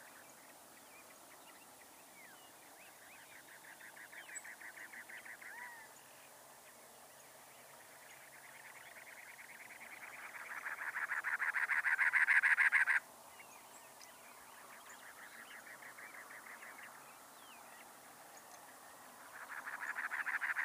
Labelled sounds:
Cactus Wren (Campylorhynchus brunneicapillus)
- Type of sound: song